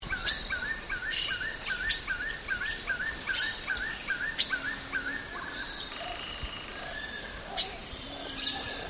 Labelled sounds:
Scarlet-crowned Barbet (Capito aurovirens)
- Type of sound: song
- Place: Explorama Lodge, Peru
- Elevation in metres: 110
- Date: 2008-11-25 10:30